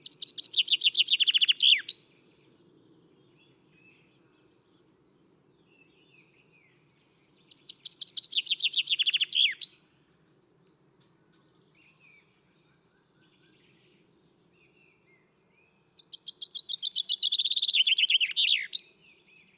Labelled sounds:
Common Chaffinch (Fringilla coelebs)
- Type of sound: song